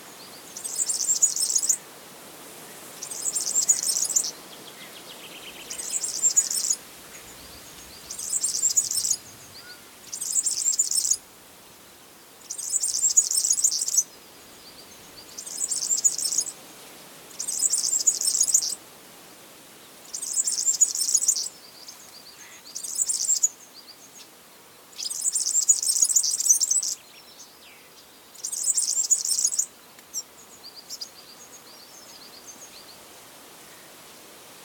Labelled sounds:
European Serin (Serinus serinus)